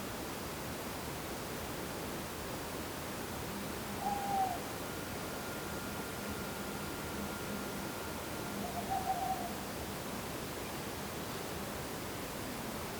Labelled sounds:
Tawny Owl (Strix aluco)
- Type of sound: song